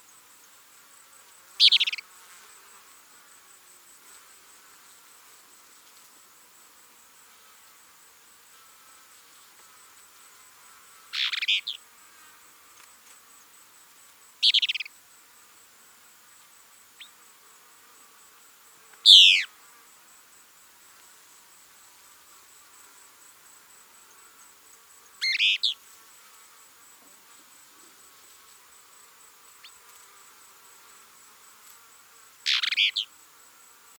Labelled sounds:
Plain-crested Elaenia (Elaenia cristata)
- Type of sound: song